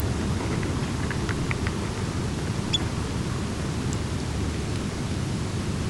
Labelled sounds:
Eurasian Oystercatcher (Haematopus ostralegus)
- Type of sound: call, nocturnal flight call, sanderling-like call
- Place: Tory Island, County Donegal, County Donegal, Ireland
- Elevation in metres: 10
- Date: 2021-08-10 03:00